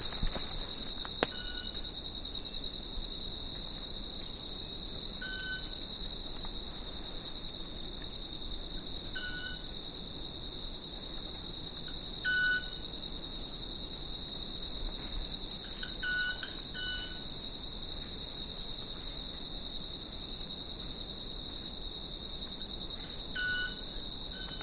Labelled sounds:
Club-winged Manakin (Machaeropterus deliciosus)
- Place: Galapagos road. San Jose Palmar. Choco, Colombia
- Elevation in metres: 1600
- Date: 2008-07-15 2:10